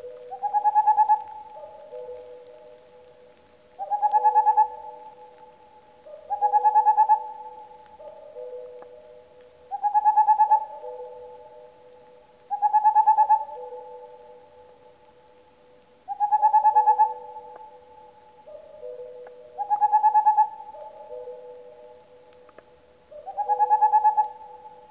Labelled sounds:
Boreal Owl (Aegolius funereus)
- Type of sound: song